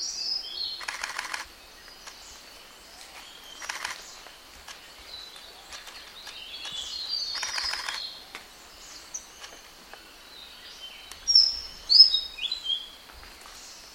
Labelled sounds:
Sulawesi Fantail (Rhipidura teysmanni)
- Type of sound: song